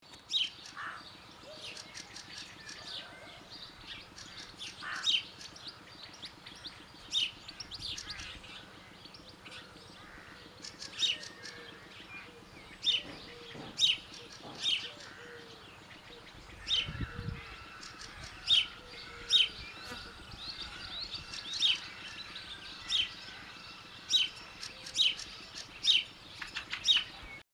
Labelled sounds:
House Sparrow (Passer domesticus)
- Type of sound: song
- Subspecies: domesticus
- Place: Toky, Pidvolochys'kyi district, Ternopil's'ka oblast, Ukraine
- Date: 2016-05-11 17:56